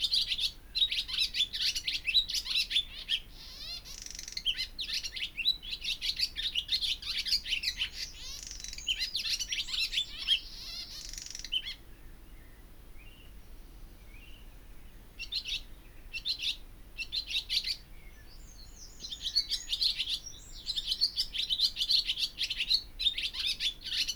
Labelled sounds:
Barn Swallow (Hirundo rustica)
- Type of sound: song